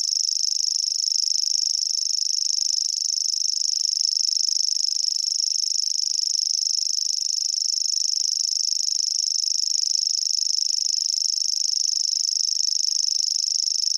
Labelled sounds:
Common Grasshopper Warbler (Locustella naevia)
- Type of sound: song